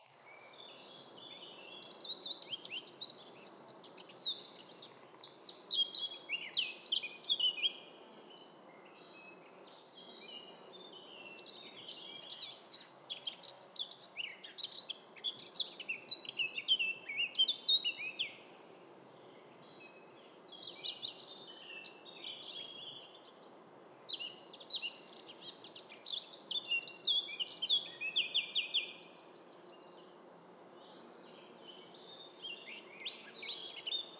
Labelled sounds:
Eurasian Blackcap (Sylvia atricapilla)
- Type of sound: song
- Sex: male
- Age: adult
- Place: Brumunddal, Langodden, Furnesfjorden, Norway
- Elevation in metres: 120
- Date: 2023-07-19 12:10
- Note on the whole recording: Recorded in a hotspot area with many blackcaps and other species, making their singing more advanced and varied